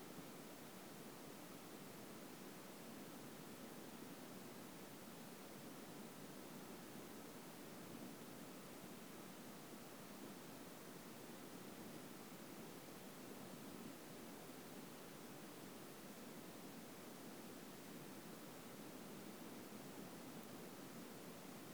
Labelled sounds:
Nahlaksia suphattra
- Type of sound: calling song